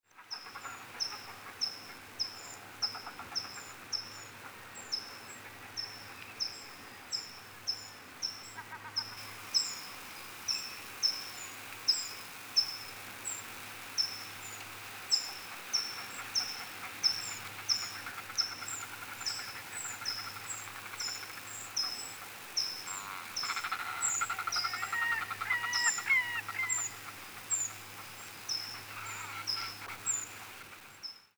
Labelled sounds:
Northern Fulmar (Fulmarus glacialis)
- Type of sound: alarm call
- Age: adult
- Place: Runde, Norway
- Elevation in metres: 200
- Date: 1976-05-01 00:00
- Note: the recording is increased by 6 db